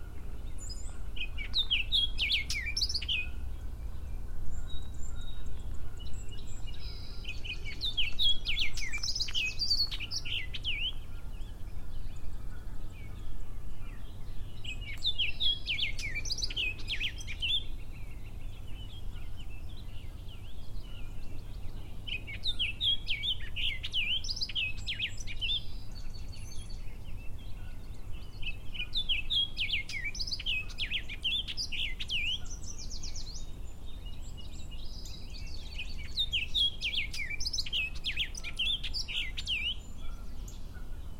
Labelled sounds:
Orchard Oriole (Icterus spurius)
- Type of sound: song